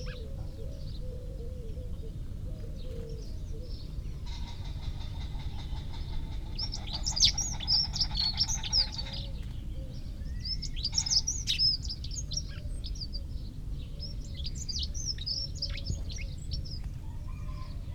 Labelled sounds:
Eurasian Tree Sparrow (Passer montanus)
- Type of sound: call